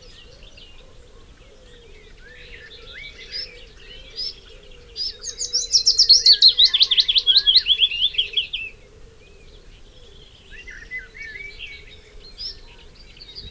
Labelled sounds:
Willow Warbler (Phylloscopus trochilus)